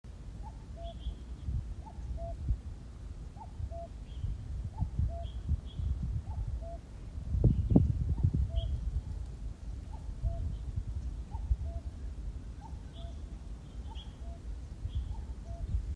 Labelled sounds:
Common Cuckoo (Cuculus canorus)
- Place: Taizhou Shi, Zhejiang Sheng, China
- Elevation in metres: 10
- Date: 2021-05-25 15:30